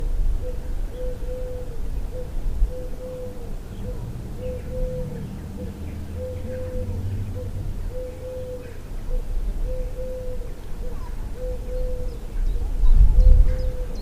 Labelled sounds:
Eurasian Collared Dove (Streptopelia decaocto)
- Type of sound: call
- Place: 's-Gravenzande, Westland, Zuid-Holland, Netherlands
- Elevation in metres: 0
- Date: 2021-06-12 09:22